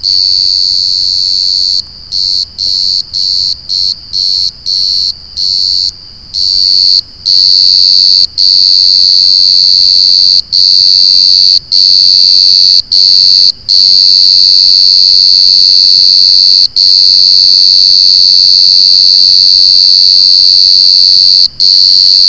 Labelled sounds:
Gymnogryllus angustus
- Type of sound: calling song
- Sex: male
- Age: adult
- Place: Java, West Java, Bogor, Kebun Raya, Indonesia
- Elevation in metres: 250
- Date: 1995-02-25 17:00
- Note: Filename: 2463gymn.wav; light: dawn; tape no.: D29; filter: cut below 500 Hz; in Erdloch mit Trichter; anderes m Bel